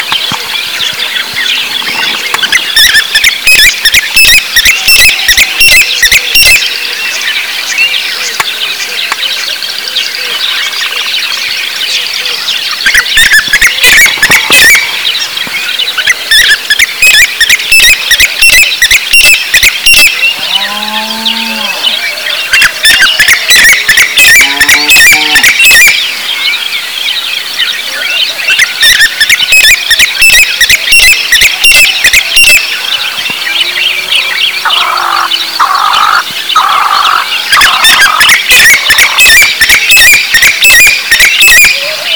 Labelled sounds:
Orange River Francolin (Scleroptila gutturalis)
- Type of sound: call
- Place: Klerksdorp, Southern DC, North West, South Africa
- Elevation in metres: 1500
- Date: 2019-02-16 06:00
- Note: Two birds calling to each other